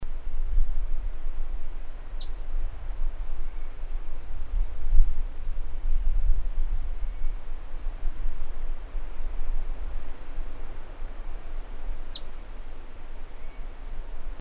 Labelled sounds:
Chestnut-headed Tesia (Cettia castaneocoronata)
- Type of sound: song
- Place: Eaglenest Wildlife Sanctuary, Arunachal Pradesh, India
- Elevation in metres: 2800
- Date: 2011-04-22 10:00